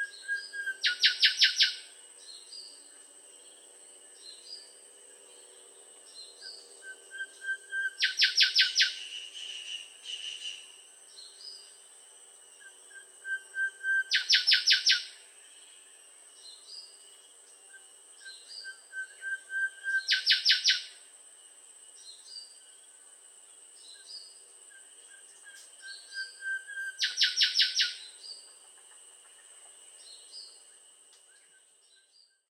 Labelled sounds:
Mangrove Whistler (Pachycephala cinerea)
- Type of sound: subsong